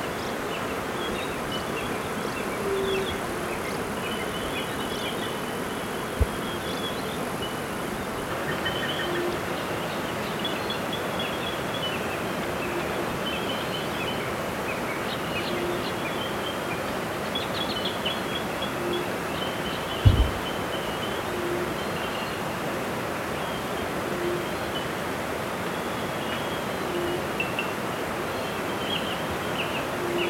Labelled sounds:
Strong-billed Woodcreeper (Xiphocolaptes promeropirhynchus)
- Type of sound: song